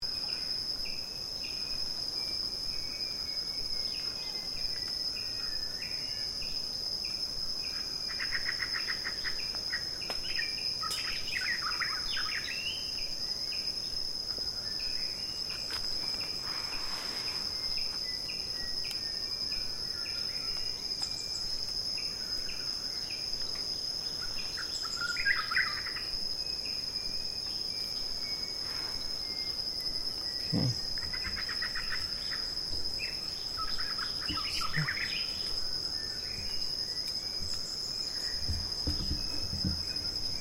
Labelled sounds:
Yellow Longbill (Macrosphenus flavicans)
- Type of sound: song
- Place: Mbam et Djerem National Park, WCS research station for Chimpanzee studies, main camp, Cameroon
- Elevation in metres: 750
- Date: 2019-03-04 09:00
- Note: Fourth cut of the males on XC498533